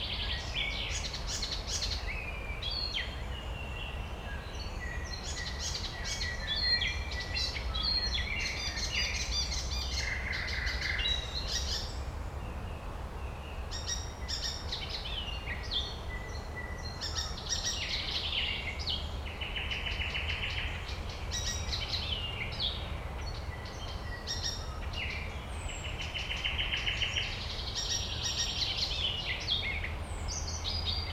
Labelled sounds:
Icterine Warbler (Hippolais icterina)